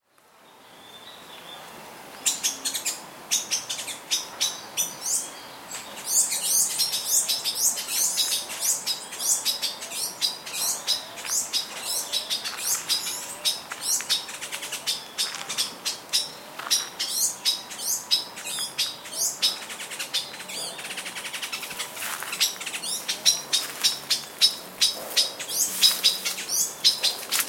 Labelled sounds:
Silver-beaked Tanager (Ramphocelus carbo)
- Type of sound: call
- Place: La Poudrière, Cayenne, French Guiana
- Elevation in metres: 0
- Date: 2019-09-27 11:00